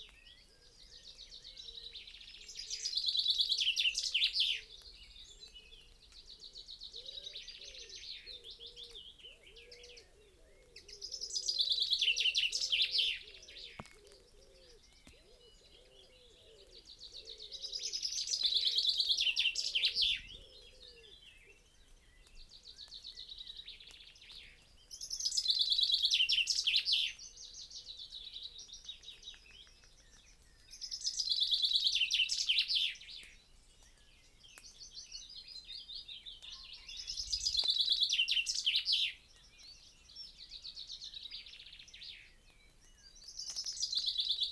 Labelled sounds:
Common Chaffinch (Fringilla coelebs)
- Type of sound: song